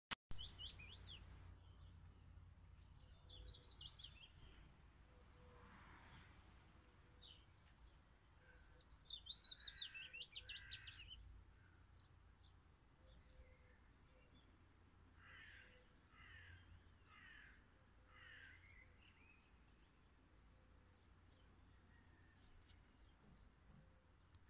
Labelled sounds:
Willow Warbler (Phylloscopus trochilus)
- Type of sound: song
- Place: Villastrada, Provincia di Mantova, Lombardia, Italy
- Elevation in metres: 20
- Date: 2017-04-18 09:00